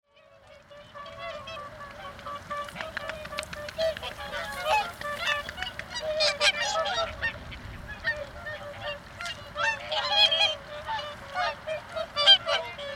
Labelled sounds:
Whooper Swan (Cygnus cygnus)
- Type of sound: call, song
- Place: Gårdbogård Sø, Frederikshavn Municipality, North Denmark Region, Denmark
- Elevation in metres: 10
- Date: 2022-02-24 11:00